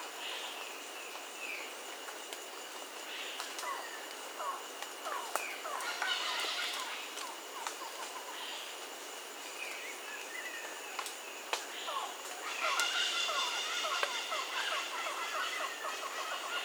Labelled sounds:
Band-tailed Antshrike (Thamnophilus melanothorax)
- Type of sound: song